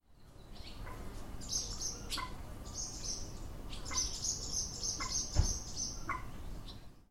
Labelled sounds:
Barn Swallow (Hirundo rustica)
- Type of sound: alarm call
- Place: Oxford Island, Lough Neagh, Co. Armagh, Northern Ireland, United Kingdom
- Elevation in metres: 10
- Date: 2014-08-11 07:30
- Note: Alarm calls from several Swallows in the vicinity of nests. As is normal for Swallows, the alarms are delivered for a variety of reasons, not just genuine alarm. The species is an expert at crying wolf! Coots can be heard in the background